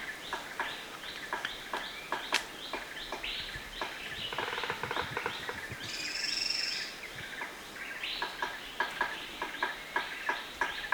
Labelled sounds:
White-browed Piculet (Sasia ochracea)